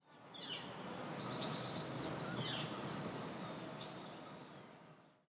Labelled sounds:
Bewick's Wren (Thryomanes bewickii)
- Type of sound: call
- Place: Santa Barbara, California, Inspiration Point Trail, United States
- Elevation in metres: 300
- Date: 2018-04-23 08:02